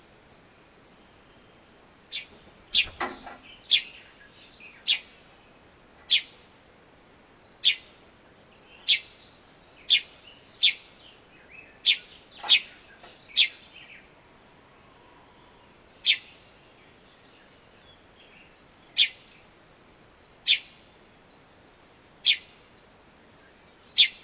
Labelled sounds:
Eurasian Tree Sparrow (Passer montanus)
- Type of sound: call
- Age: adult
- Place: Dubrava, Brescki rajon, Brest Region, Belarus
- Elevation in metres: 160
- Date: 2021-06-07 05:35